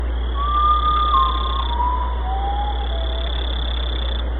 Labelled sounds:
Common Potoo (Nyctibius griseus)
- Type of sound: song
- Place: Cristalino Jungle Lodge, MT, Brazil
- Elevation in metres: 260
- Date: 2017-10-04 21:30
- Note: Low pass filter. Bird singing from Secret Garden but audible from lodge